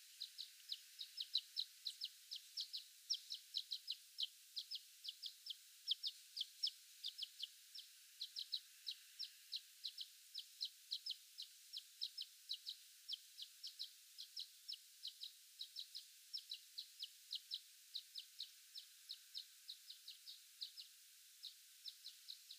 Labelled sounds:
Violet-green Swallow (Tachycineta thalassina)
- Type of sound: flight dawn song